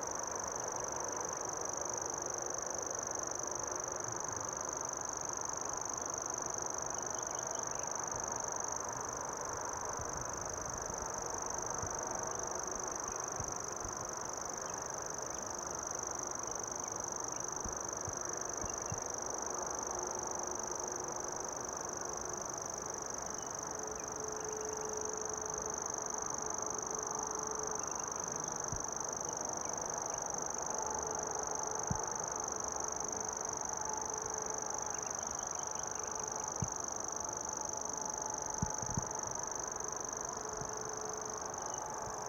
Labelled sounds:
Common Grasshopper Warbler (Locustella naevia)
- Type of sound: song